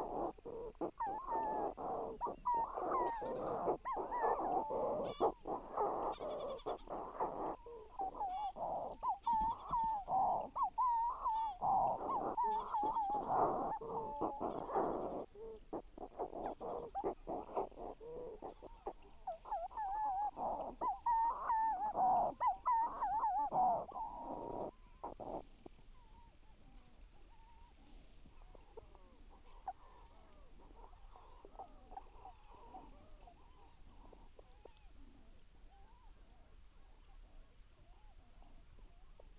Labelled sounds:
Manx Shearwater (Puffinus puffinus)